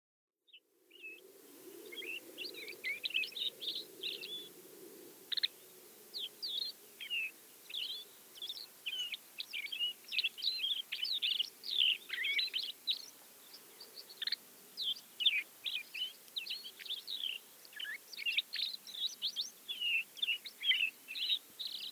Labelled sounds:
Lapland Longspur (Calcarius lapponicus)
- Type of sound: song
- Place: Helgøya, Ringsaker, Hedmark, Norway
- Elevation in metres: 280
- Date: 2017-04-30 11:00
- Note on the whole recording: Suggestion : Common Reed bunting, Lapland bunting, Little bunting ?